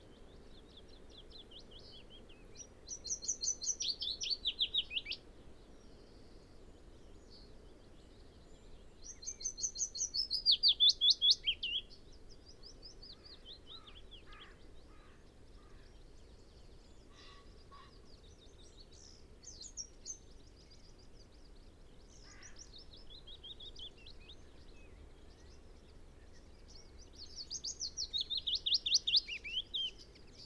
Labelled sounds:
Willow Warbler (Phylloscopus trochilus)
- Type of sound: song